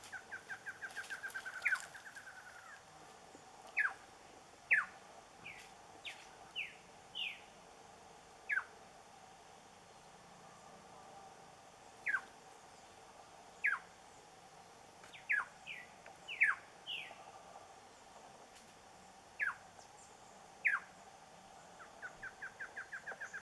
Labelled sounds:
Rosy Thrush-tanager (Rhodinocichla rosea)
- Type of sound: song